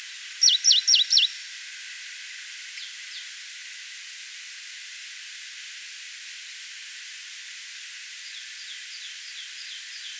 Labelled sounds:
Dusky Warbler (Phylloscopus fuscatus)
- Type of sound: song
- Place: Baikal Ringing Station, Tankhoy, Irkutsk, Russian Federation
- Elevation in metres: 440
- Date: 2018-06-09 07:04